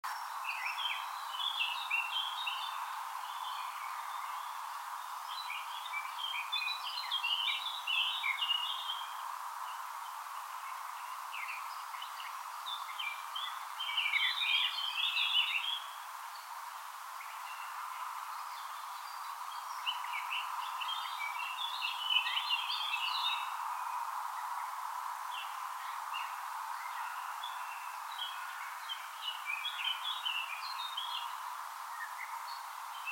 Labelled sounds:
Eurasian Blackcap (Sylvia atricapilla)
- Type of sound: song
- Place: Augsburg, Hugenotten Weg -7brusta.nihol, Germany
- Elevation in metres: 500
- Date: 2016-07-10 06:30